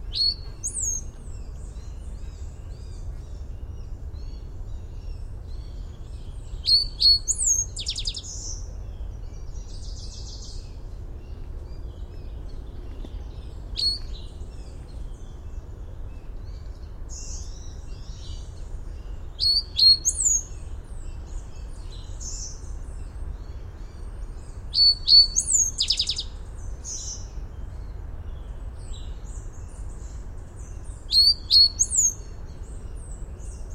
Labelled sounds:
Spotted Towhee (Pipilo maculatus)